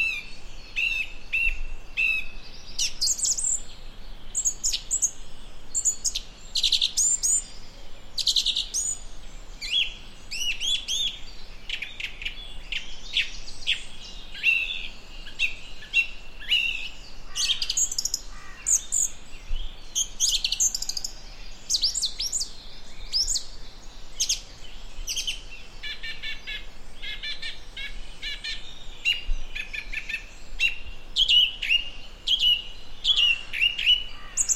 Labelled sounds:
Song Thrush (Turdus philomelos)
- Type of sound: song